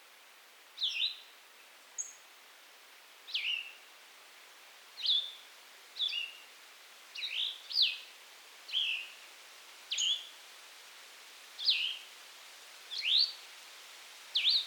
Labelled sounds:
Cassin's Vireo (Vireo cassinii)